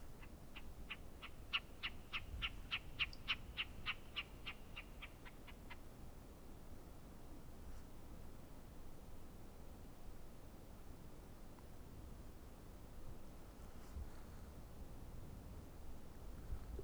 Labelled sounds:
Fuegian Snipe (Gallinago stricklandii)
- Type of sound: nocturnal flight call
- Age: adult
- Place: Carlos III Island, Magallanes Province, Magallanes and Chilean Antarctica, Chile
- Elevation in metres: 60
- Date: 2022-11-28 23:00
- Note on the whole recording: Observed starting aerial display at dusk